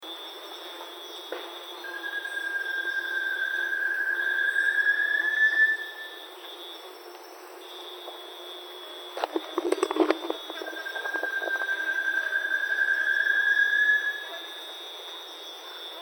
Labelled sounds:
Black-headed Antthrush (Formicarius nigricapillus)
- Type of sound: song
- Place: Reserva Mangaloma, Pichincha, Ecuador
- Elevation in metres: 850
- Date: 2014-07-06 09:00